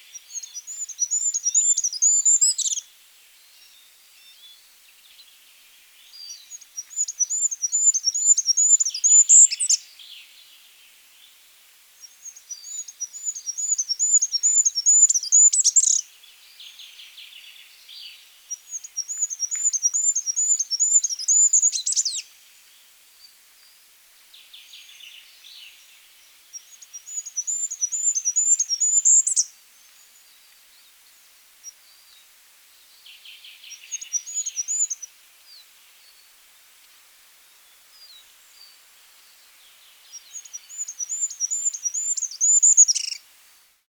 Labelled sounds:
Goldcrest (Regulus regulus)
- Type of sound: song